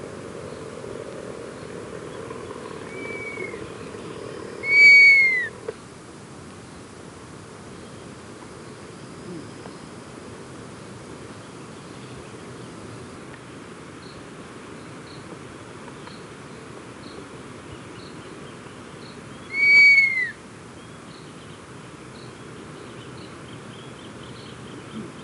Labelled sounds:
Scaled Fruiteater (Ampelioides tschudii)
- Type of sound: call
- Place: Santo Domingo: Chiriboga road at Río los Dos Rios, Ecuador
- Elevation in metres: 1165
- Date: 1992-09-19 08:20